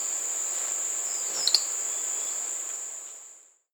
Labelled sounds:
Amazonian Black Tyrant (Knipolegus poecilocercus)
- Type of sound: song
- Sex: male
- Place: Reserva Natural Palmarí, Rio Javarí, AM, Brazil
- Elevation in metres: 79
- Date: 2020-10-05 10:00